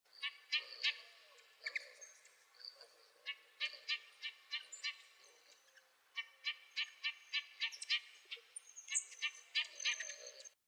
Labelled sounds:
Scott's Oriole (Icterus parisorum)
- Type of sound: alarm call
- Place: Portal, Arizona, United States
- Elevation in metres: 1400
- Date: 2013-04-19 17:02
- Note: from high on an exposed branch of a sycamore; adult male; not sure what the source of the alarm was